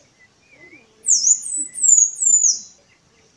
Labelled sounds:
Half-collared Sparrow (Arremon semitorquatus)
- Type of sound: subsong
- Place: Centro de Desenvolvimento Sustentável Guaçu-Virá, Castelo, Espírito Santo, Brazil
- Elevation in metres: 1100
- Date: 2017-09-30 11:00